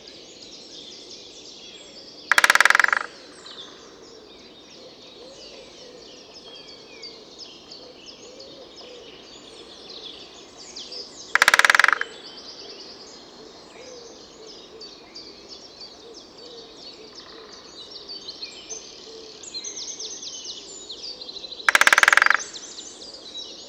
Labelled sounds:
Great Spotted Woodpecker (Dendrocopos major)
- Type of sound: drumming